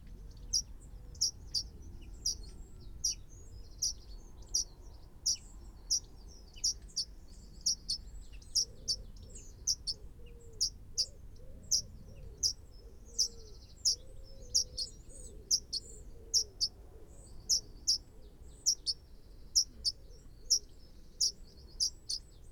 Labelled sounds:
Yellowhammer (Emberiza citrinella)
- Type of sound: call